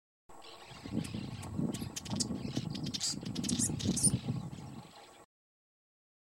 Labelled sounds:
Dinelli's Doradito (Pseudocolopteryx dinelliana)
- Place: Esperanza, Las Colonias, Santa Fe, Argentina
- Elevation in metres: 20
- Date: 2020-09-14 15:00